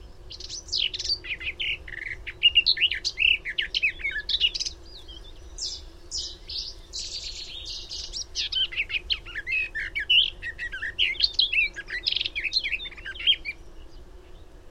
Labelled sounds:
Garden Warbler (Sylvia borin)